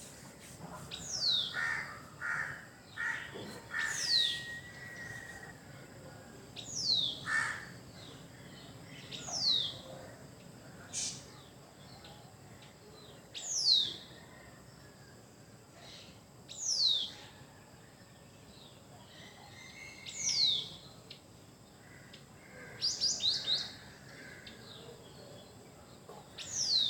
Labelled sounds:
White-browed Wagtail (Motacilla maderaspatensis)
- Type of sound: call